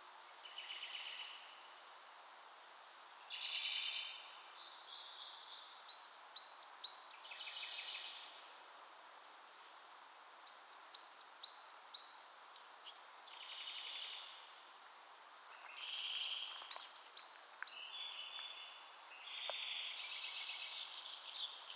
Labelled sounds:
Radde's Warbler (Phylloscopus schwarzi)
- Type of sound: song